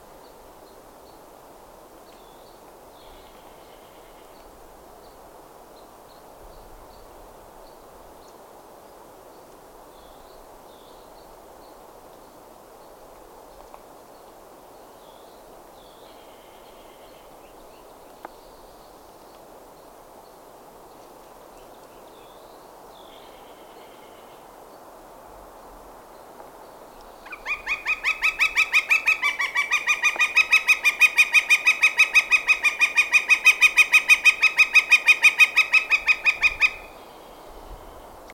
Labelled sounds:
Northern Flicker (Colaptes auratus)
- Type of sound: call